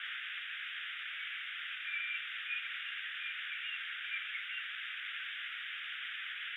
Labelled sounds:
Eurasian Stone-curlew (Burhinus oedicnemus)
- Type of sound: call
- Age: adult
- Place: Sierra Oeste (near Fresnedillas de la Oliva), Madrid, Comunidad de Madrid, Spain
- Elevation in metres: 900
- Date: 2020-04-08 01:00